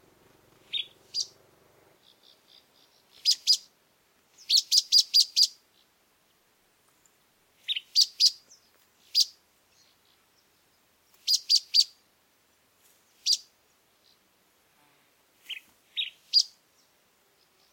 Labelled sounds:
Bar-throated Minla (Actinodura strigula)
- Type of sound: call, song
- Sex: male
- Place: Mayodia Pass, Arunachal Pradesh, India
- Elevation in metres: 2400
- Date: 2015-11-23 14:00